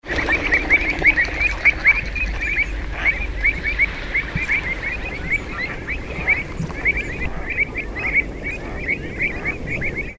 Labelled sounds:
Pied Avocet (Recurvirostra avosetta)
- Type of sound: flight call
- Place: Mirandola, Provincia di Modena, Emilia-Romagna, Italy
- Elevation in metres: 20
- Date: 2017-03-03 13:03